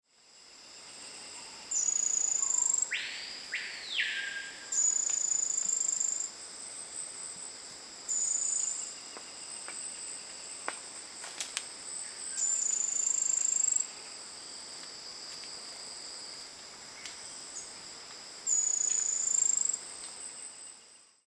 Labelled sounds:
Golden-crowned Spadebill (Platyrinchus coronatus)
- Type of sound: song
- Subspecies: gumia
- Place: Reserve Naturelle des Nouragues, saut Parare, French Guiana
- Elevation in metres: 60
- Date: 2009-11-05